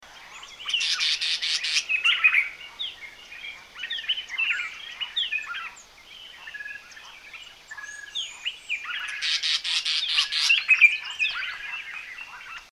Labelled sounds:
Southern Black Tit (Melaniparus niger)
- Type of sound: call
- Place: Masuku Lodge, Choma, Southern, Zambia
- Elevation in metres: 1200
- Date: 2022-10-22 08:00